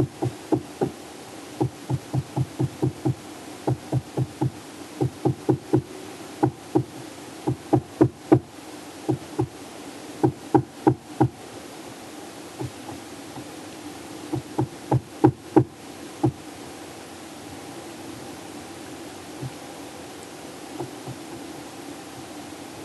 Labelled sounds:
Black Woodpecker (Dryocopus martius)
- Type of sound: drumming